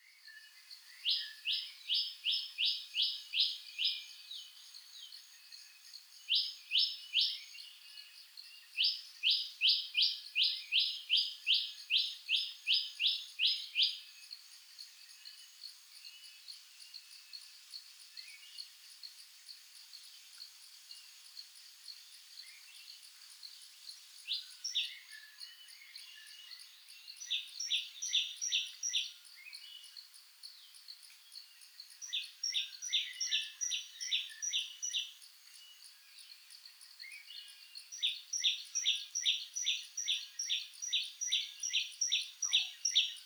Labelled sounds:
Common Tailorbird (Orthotomus sutorius)
- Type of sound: song
- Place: Nahm Dong park, Ban Xiang, Luang Prabang, Laos
- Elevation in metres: 550
- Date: 2021-04-12 07:30